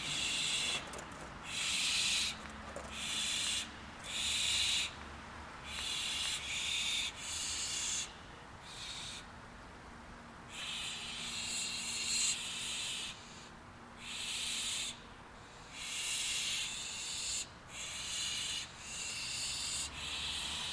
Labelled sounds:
Western Barn Owl (Tyto alba)